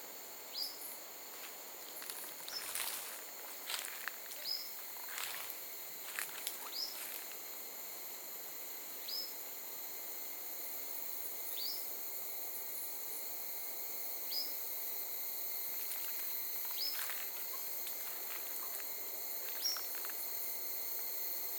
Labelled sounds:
Melanesian Whistler (Pachycephala chlorura)
- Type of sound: call